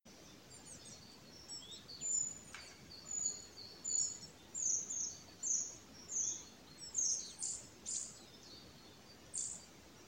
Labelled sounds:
Eurasian Treecreeper (Certhia familiaris)
- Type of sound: call
- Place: Petrijevci, Općina Petrijevci, Osječko-baranjska županija, Croatia
- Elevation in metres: 90
- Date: 2022-02-18 10:30